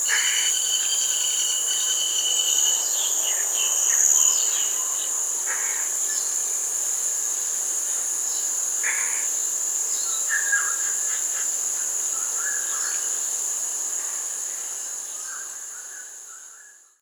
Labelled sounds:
Red-legged Crake (Rallina fasciata)